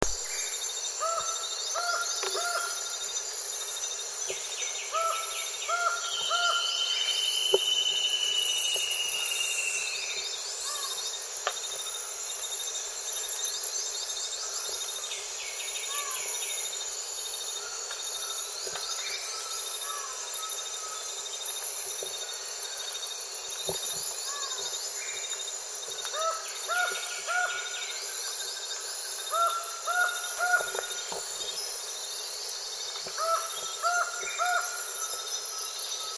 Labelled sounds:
Lined Forest Falcon (Micrastur gilvicollis)
- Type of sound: song
- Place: Purus River, Boca do Acre, State of Amazonas, Brazil
- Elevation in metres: 150
- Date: 2017-06-25 04:30
- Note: FCF02162 - Fonoteca Casa da Floresta